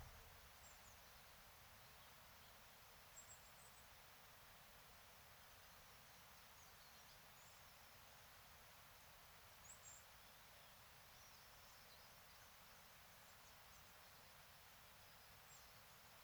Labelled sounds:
White-rumped Swift (Apus caffer)
- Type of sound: begging call
- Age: juvenile
- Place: Córdoba (near Santa María de Trassierra), Córdoba, Andalucía, Spain
- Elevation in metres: 360
- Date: 2021-10-06
- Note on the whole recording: Adulto que entra al nido a cebar a sus pollos. El hábitat consiste en el drenaje de una carretera que circula por una zona escarpada cubierta de bosque mediterráneo. Allí una golondrina dáurica ha construido su nido que fue usurpado por estos vencejos